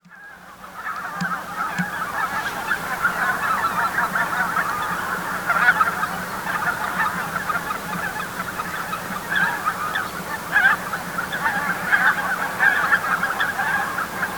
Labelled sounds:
Greater White-fronted Goose (Anser albifrons)
- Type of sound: call
- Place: Skåraviken, Nyköping Municipality, Södermanlands län, Sweden
- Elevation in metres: 20
- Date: 2021-03-25 11:00
- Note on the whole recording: Calls from a resting flock laying on the water